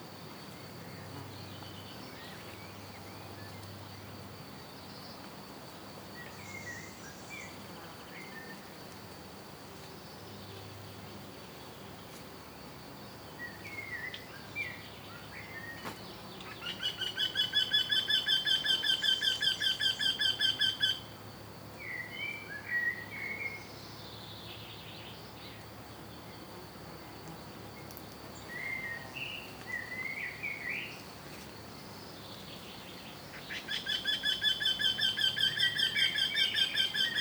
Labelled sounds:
Eurasian Wryneck (Jynx torquilla)
- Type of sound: song